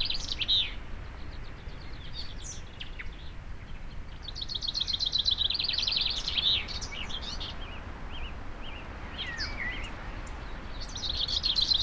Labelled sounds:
Common Blackbird (Turdus merula)